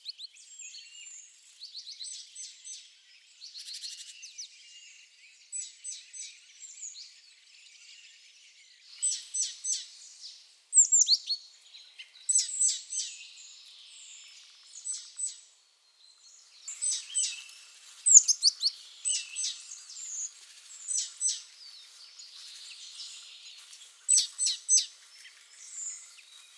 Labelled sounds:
Great Tit (Parus major)
- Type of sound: call